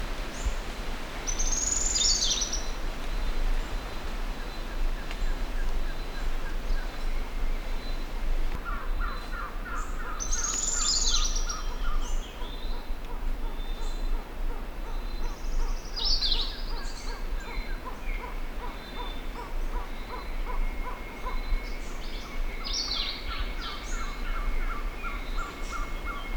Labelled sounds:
Plain Xenops (Xenops minutus)
- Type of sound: song
- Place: Cayo; Moonracer Farm, Belize
- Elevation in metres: 295
- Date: 2016-05-12 13:30
- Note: Interior montane forest. Field Number: BZ2016 JRS 085